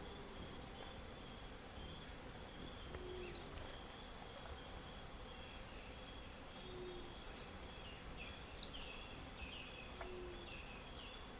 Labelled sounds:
White-naped Brushfinch (Atlapetes albinucha)